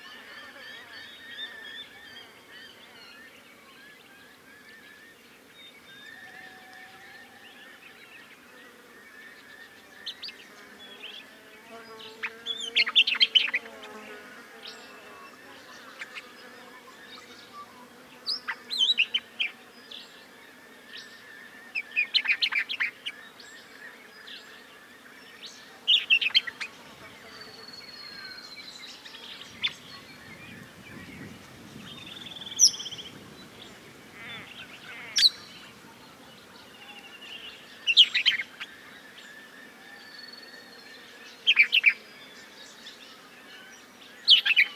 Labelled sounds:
Red-rumped Parrot (Psephotus haematonotus)